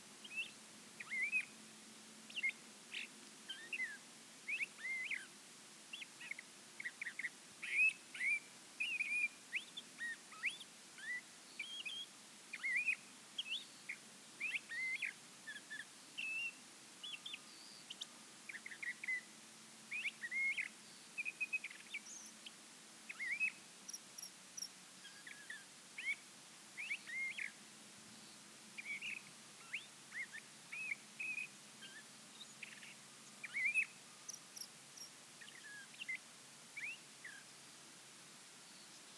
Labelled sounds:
LeConte's Thrasher (Toxostoma lecontei)
- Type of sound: song